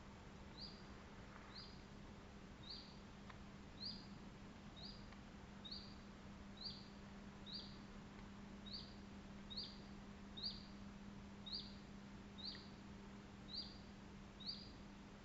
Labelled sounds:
Common Chiffchaff (Phylloscopus collybita)
- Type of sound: call